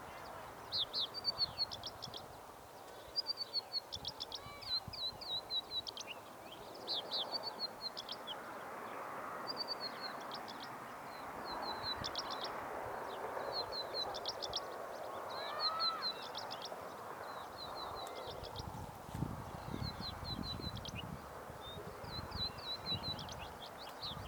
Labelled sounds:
Rufous-capped Lark (Calandrella eremica)
- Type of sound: song